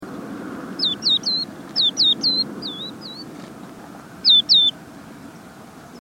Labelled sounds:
Crested Lark (Galerida cristata)
- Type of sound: call
- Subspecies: zion
- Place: Bik'at Beit She'an (near Kfar Ruppin), North District, Israel
- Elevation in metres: -250
- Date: 2013-11-13
- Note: Subspecies based on range